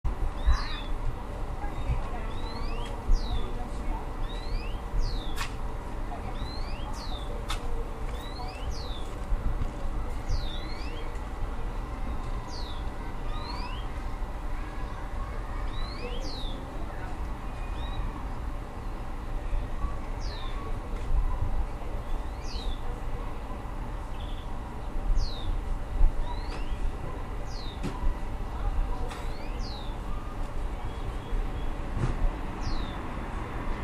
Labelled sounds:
European Greenfinch (Chloris chloris)
- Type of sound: alarm call
- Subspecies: aurantiiventris
- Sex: female, male
- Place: sevilla, andalucía, Spain
- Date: 2014-06-25
- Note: A pair disturbed of it nest. Recorded on the trees of my street. Una pareja espantada de su nido, creo que alguien expolió los pollos, algo muy típico en la zona. Ésto está grabado desde mi casa sacando la mano por la ventana con mi grabadora